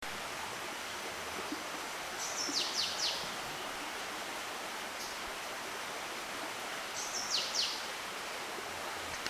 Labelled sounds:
Black-faced Grosbeak (Caryothraustes poliogaster)
- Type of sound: song
- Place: El, Limon, Olancho Department, Honduras
- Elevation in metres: 200
- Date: 2017-02-08 08:30